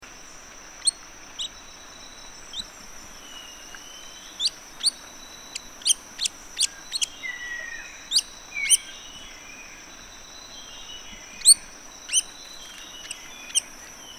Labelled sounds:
Choco Woodpecker (Veniliornis chocoensis)
- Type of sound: call
- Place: La Union Road, 6.5 km NW of Alto Tambo, Esmeraldas, Ecuador
- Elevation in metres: 650
- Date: 2012-02-21 08:00
- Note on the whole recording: natural vocalization. These high-pitched calls were given by a bird that appeared to be a male (red crown), but I think was a juvenile (I filmed it being fed by another male plumaged bird. So I think these may be begging calls, as they were given while the male bird was sitting in one spot perched while the other male, and a female, were moving around and foraging. Tapping from the other male bird audible in the background